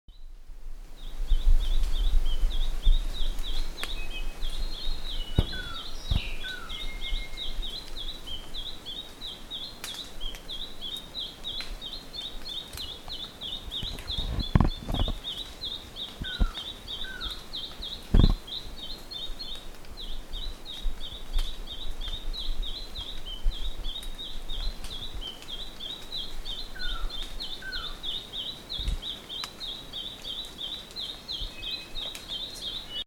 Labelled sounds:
Mountain Thrush (Turdus plebejus)
- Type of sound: song
- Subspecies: rafaelensis
- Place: RN Dipilto-Jalapa--Sendero Las Huellas del Mogoton (arriba del 1600 m), Nueva Segovia, Nicaragua
- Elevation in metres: 1900
- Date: 2016-06-18 10:00
- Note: Bird singing in ridge top cloud forest